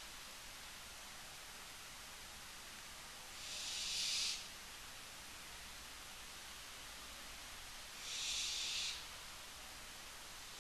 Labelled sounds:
Western Barn Owl (Tyto alba)
- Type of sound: begging call